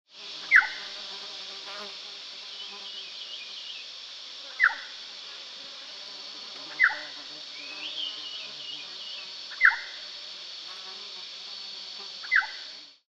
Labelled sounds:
Black-headed Oriole (Oriolus larvatus)
- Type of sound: call
- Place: Kasanka National Park, Northern Province, Zambia
- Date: 2016-09-22 09:00